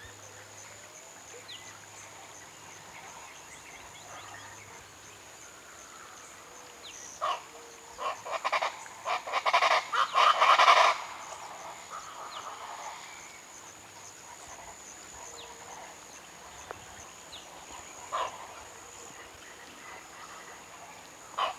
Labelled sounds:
Colombian Chachalaca (Ortalis columbiana)
- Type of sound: duet